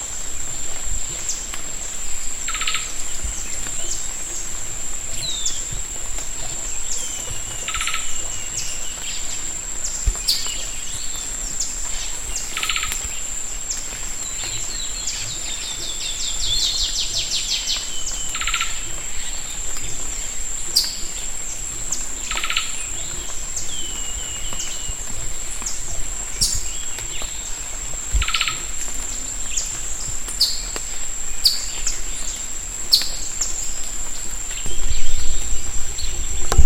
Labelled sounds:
Bay Wren (Cantorchilus nigricapillus)
- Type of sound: song type